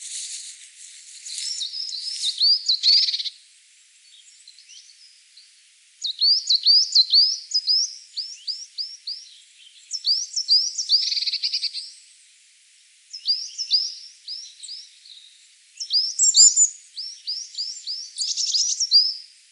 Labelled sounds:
Coal Tit (Periparus ater)
- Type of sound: song